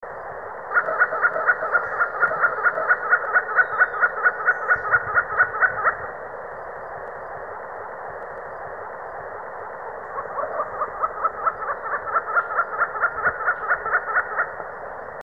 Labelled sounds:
Grey-headed Kite (Leptodon cayanensis)
- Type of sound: call
- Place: Parque Estadual Mata dos Godoy, Londrina, Parana, Brazil
- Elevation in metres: 600
- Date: 2010-07-24 9:21